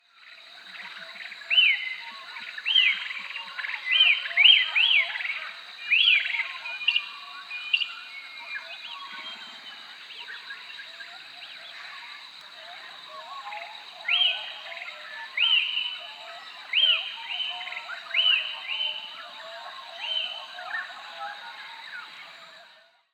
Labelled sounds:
Yellow Honeyeater (Stomiopera flava)
- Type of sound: song
- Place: Artemis Station, Queensland, Australia
- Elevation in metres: 110
- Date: 2018-08-27 07:30